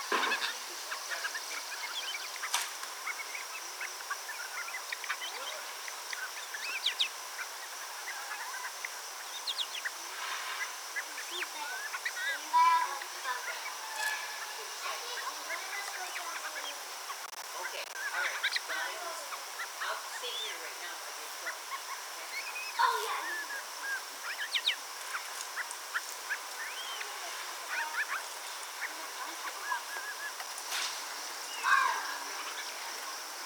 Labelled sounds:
Canada Jay (Perisoreus canadensis)